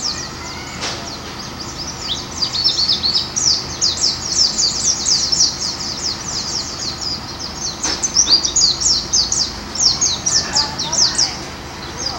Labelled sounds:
Lowland White-eye (Zosterops meyeni)
- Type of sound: call